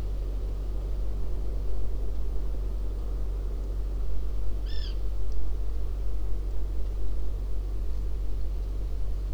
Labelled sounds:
Common Tern (Sterna hirundo)
- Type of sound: flight call
- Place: Rosslare Harbour, Wexford, County Wexford, Ireland
- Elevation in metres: 20
- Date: 2023-06-21 03:30